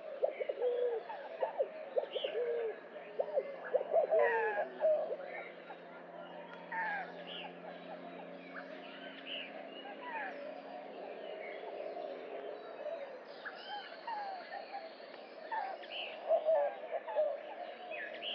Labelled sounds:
Red-billed Pigeon (Patagioenas flavirostris)